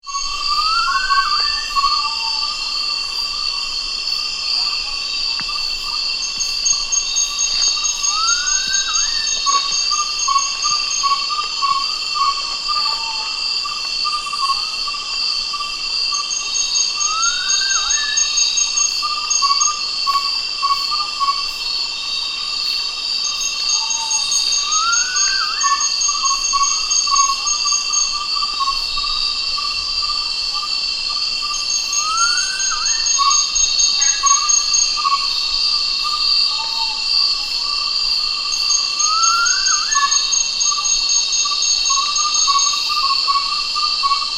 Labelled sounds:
Gould's Frogmouth (Batrachostomus stellatus)
- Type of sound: song
- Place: Danum Valley, Sabah, Borneo, Malaysia
- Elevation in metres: 240